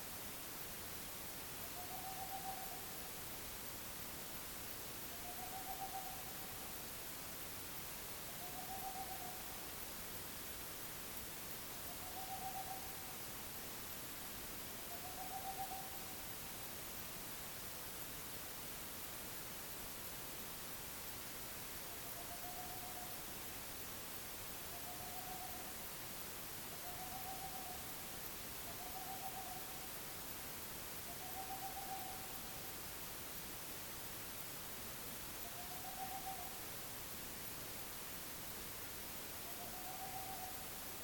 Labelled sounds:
Boreal Owl (Aegolius funereus)